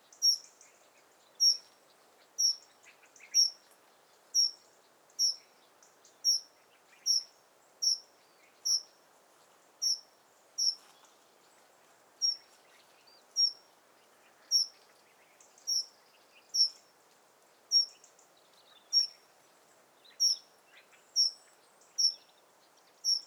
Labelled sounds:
Dunnock (Prunella modularis)
- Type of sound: call